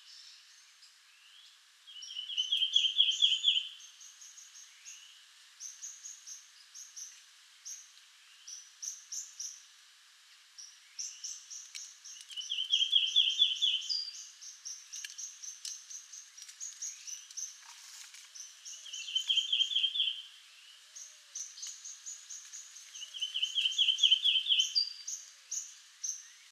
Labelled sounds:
Golden Vireo (Vireo hypochryseus)
- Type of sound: song